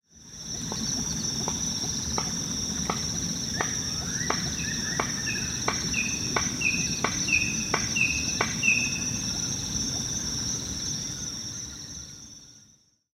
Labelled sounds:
Red-crested Korhaan (Lophotis ruficrista)
- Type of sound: song
- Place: Manyeleti Game Reserve, South Africa
- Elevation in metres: 360
- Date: 2023-08-31 21:00